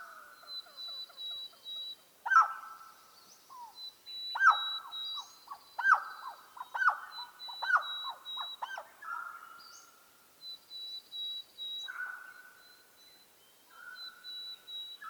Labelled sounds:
Mountain Quail (Oreortyx pictus)